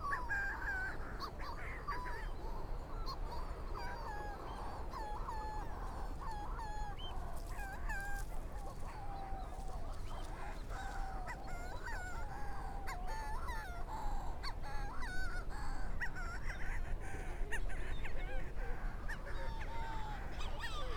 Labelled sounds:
Manx Shearwater (Puffinus puffinus)
- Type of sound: call